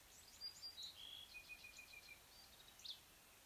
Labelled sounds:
Bewick's Wren (Thryomanes bewickii)
- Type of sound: song
- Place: South Llano River State Park, Junction, Kimble, Texas, United States
- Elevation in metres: 550
- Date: 2019-03-21 13:00